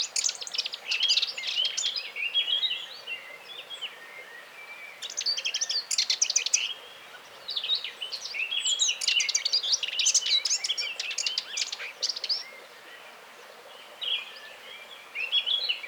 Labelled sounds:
Eastern Subalpine Warbler (Curruca cantillans)
- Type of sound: song